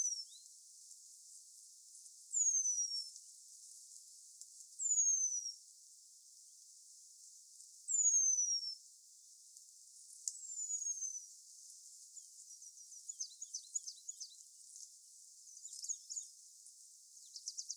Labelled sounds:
Eurasian Penduline Tit (Remiz pendulinus)